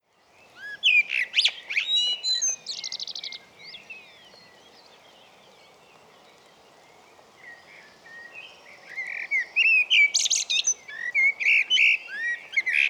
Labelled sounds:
Common Blackbird (Turdus merula)
- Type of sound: song
- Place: Cordes-sur-Ciel, Tarn, Occitanie, France
- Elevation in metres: 280
- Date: 2021-04-26 19:35